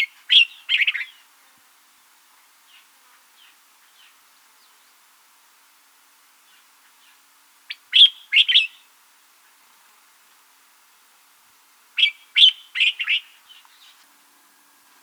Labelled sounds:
Cape Bulbul (Pycnonotus capensis)
- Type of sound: song